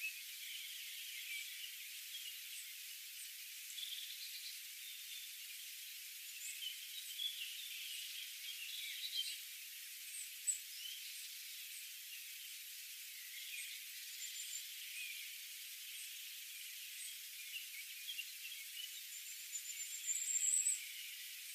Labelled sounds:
Common Firecrest (Regulus ignicapilla)